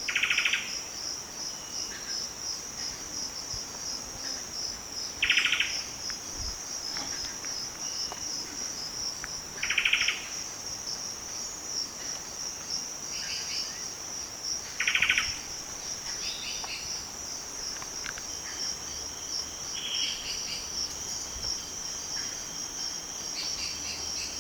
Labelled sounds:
Bay Wren (Cantorchilus nigricapillus)
- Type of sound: song